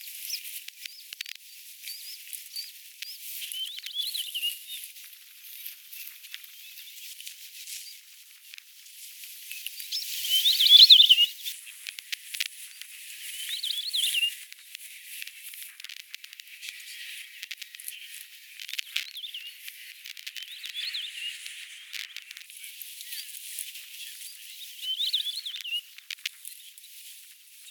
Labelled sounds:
Ashy Cisticola (Cisticola cinereolus)
- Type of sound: song
- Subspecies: schillingsi
- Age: adult
- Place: Borena, Oromia, Ethiopia
- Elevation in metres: 1600
- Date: 2019-10-30 14:15
- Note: Several calls from two or three individuals in dry fields north of Mega